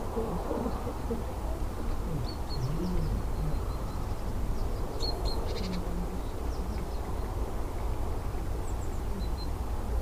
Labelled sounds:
Great Tit (Parus major)
- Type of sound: call
- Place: Wetland (near Asten), Asten, Noord-Brabant, Netherlands
- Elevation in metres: 30
- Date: 2021-08-17 19:09